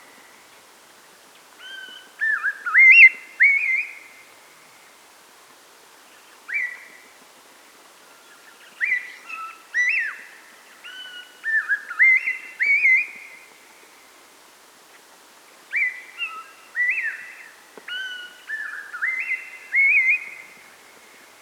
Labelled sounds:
Spotted Laughingthrush (Ianthocincla ocellata)
- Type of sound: song